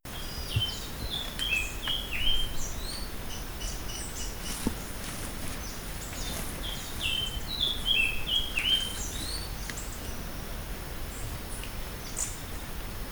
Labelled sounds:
Black-thighed Grosbeak (Pheucticus tibialis)
- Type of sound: song
- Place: Fortuna Forest Reserve, Chiriquí, Panama
- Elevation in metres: 1000
- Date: 2017-04-30 09:22